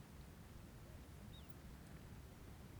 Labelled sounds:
Little Ringed Plover (Charadrius dubius)
- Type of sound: call
- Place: Gmina Rydzyna (near Dąbcze), leszczyński, wielkopolskie, Poland
- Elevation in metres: 90
- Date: 2019-08-26 22:40